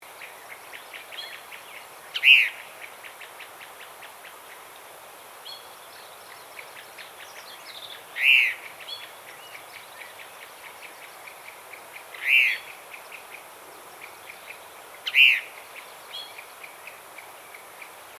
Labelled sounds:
Cassin's Kingbird (Tyrannus vociferans)
- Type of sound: call
- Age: adult
- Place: Second Crossing Day Use Area, Whispering Pines, Gila County, Arizona, United States
- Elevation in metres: 1600
- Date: 2022-06-01 05:00
- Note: About 15m away in Sycamore and cottonwood dominated riparian area with pine forest on edges